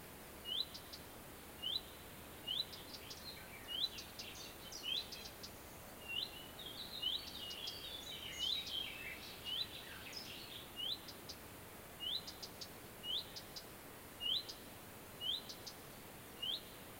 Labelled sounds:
Common Redstart (Phoenicurus phoenicurus)
- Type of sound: alarm call
- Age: adult
- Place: Dubrava, Brescki rajon, Brest Region, Belarus
- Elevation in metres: 160
- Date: 2021-06-11 06:55